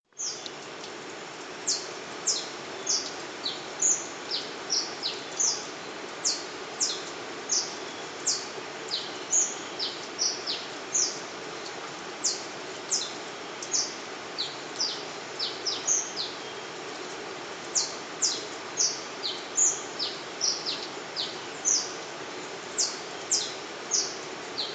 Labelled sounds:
Saffron Finch (Sicalis flaveola)
- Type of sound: song
- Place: Santa María, Boyacá, Colombia
- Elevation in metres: 750
- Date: 2016-07-01 05:45
- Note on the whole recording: Una pareja anida en casa campesina/Saffron finch nesting in rural home